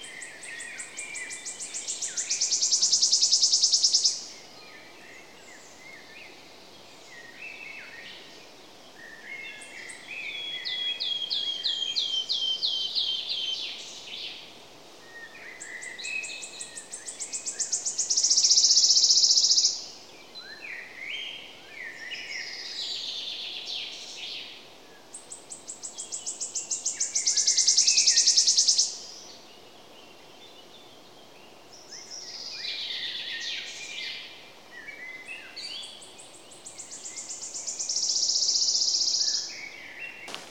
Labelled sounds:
Wood Warbler (Phylloscopus sibilatrix)
- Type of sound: song